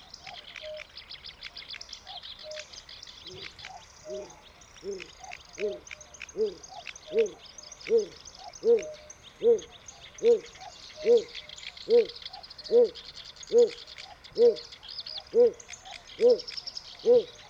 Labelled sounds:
Von Schrenck's Bittern (Ixobrychus eurhythmus)
- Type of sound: song